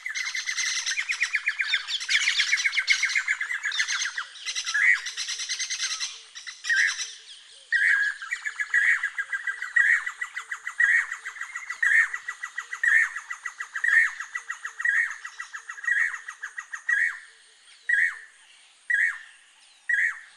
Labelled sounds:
Levaillant's Cuckoo (Clamator levaillantii)
- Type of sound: call